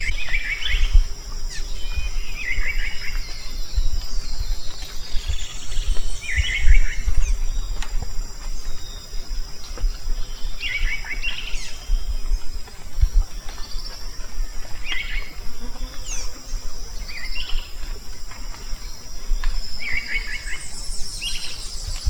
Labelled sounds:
Pale-breasted Thrush (Turdus leucomelas)
- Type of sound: call
- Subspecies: albiventer
- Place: Wayabo, French Guiana
- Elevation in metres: 0
- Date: 2013-06-15 11:30
- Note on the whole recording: Newly deforested area with a few islands of secondary growth